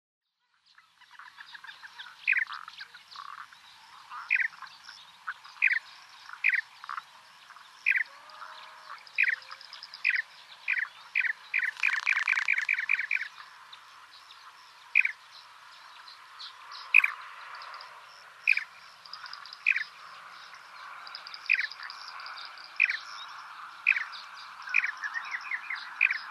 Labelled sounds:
Little Rush Warbler (Bradypterus baboecala)
- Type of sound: song
- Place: Wakkerstroom area, Kwazulu-Natal, South Africa
- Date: 2014-11-06 11:00